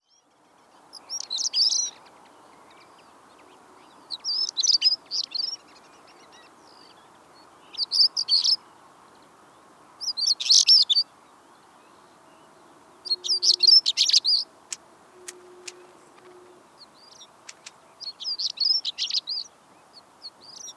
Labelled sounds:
European Stonechat (Saxicola rubicola)
- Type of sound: alarm call, call, song
- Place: León (near Cembranos), León, Castilla y León, Spain
- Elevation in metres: 800
- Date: 2024-02-17 9:40